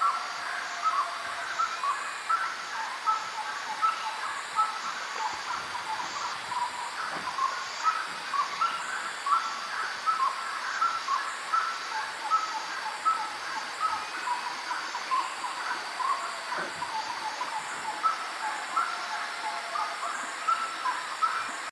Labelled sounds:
Grey-cowled Wood Rail (Aramides cajaneus)
- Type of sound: duet